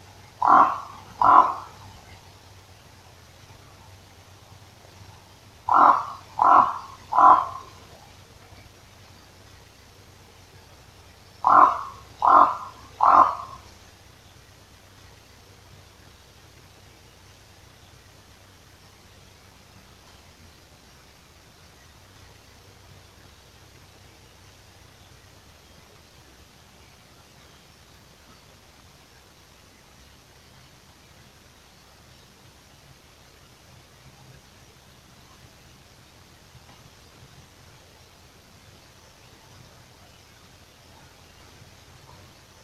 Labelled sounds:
Northern Raven (Corvus corax)